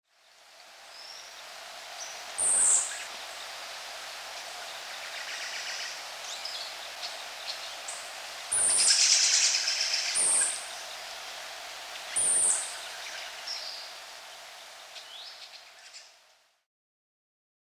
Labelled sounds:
Buzzing Flowerpecker (Dicaeum hypoleucum)
- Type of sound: song
- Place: Mt Senaca, Mindanao, Philippines
- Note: High-pitched buzzing